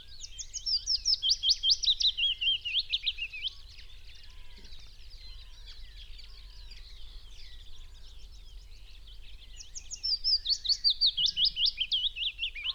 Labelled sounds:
Willow Warbler (Phylloscopus trochilus)
- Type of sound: song